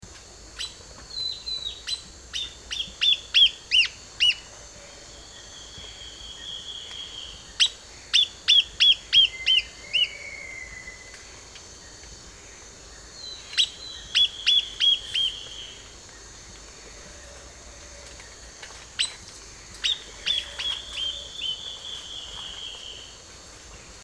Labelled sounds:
Black-tailed Leaftosser (Sclerurus caudacutus)
- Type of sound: song
- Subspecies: brunneus
- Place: Yasuní Research Station, Parque Nacional Yasuní, Orellana, Ecuador
- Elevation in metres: 250
- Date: 2010-08-22 10:00